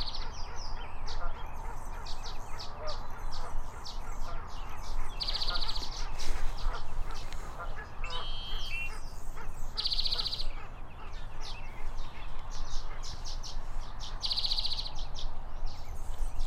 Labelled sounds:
Violet-green Swallow (Tachycineta thalassina)